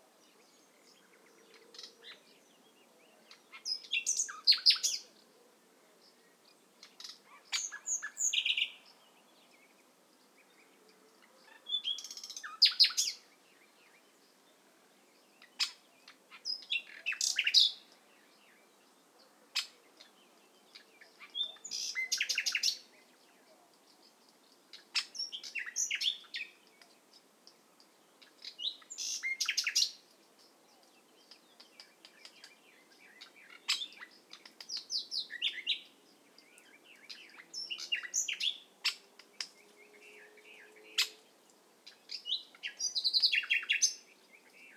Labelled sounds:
Common Nightingale (Luscinia megarhynchos)
- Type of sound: song